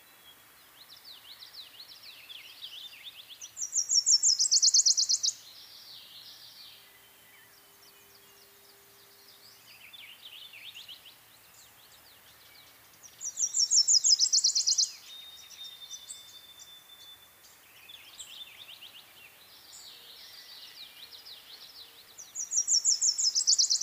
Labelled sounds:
Nashville Warbler (Leiothlypis ruficapilla)
- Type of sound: song